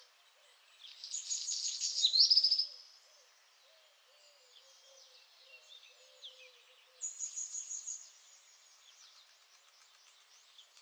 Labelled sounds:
Black Redstart (Phoenicurus ochruros)
- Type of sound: song
- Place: Arrondissement du Blanc (near Mézières-en-Brenne), Indre, Centre-Val de Loire, site de Bellebouche, France
- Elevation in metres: 110
- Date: 2021-06-14 07:32